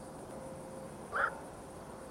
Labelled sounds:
Black-crowned Night Heron (Nycticorax nycticorax)
- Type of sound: call, flight call, nocturnal flight call
- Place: Sainte-Feyre, Creuse, Nouvelle-Aquitaine, France
- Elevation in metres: 440
- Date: 2020-07-17 22:45